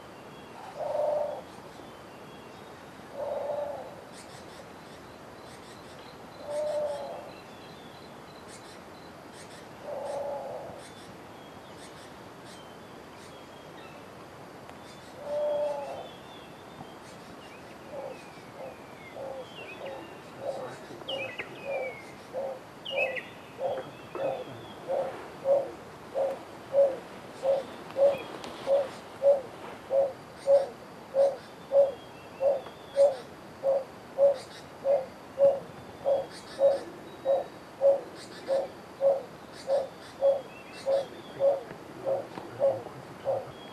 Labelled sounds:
Narina Trogon (Apaloderma narina)
- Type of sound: alarm call, call
- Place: Grahamstown, Western District, Eastern Cape, South Africa
- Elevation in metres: 220
- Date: 2018-09-21 18:30
- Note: Bird seen in bush after a lot of fluttering sounds. It then started the alarm calls and then the regular call. Recorded in early spring in the early evening in a deep wooded valley